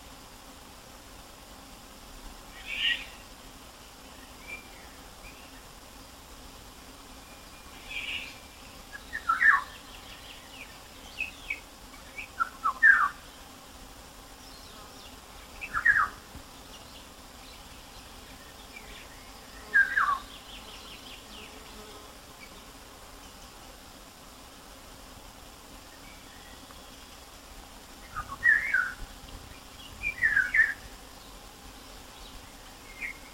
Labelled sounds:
Eurasian Golden Oriole (Oriolus oriolus)
- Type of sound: song